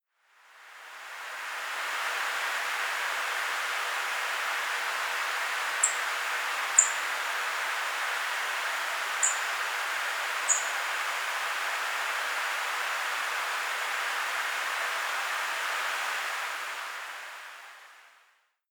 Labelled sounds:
Song Thrush (Turdus philomelos)
- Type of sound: flight call, nocturnal flight call
- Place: Castelnau-le-Lez, Hérault, Occitanie, France
- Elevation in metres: 40
- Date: 2020-04-04 05:00